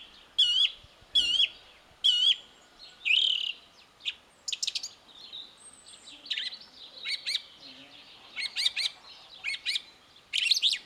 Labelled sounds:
Song Thrush (Turdus philomelos)
- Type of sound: song